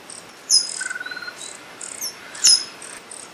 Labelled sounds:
Blue-tufted Starthroat (Heliomaster furcifer)
- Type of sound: call
- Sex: male
- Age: adult
- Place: Santa Rita do Novo Destino, Goiás, Chácara Jayrson, Brazil
- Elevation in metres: 500
- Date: 2020-07-26 9:05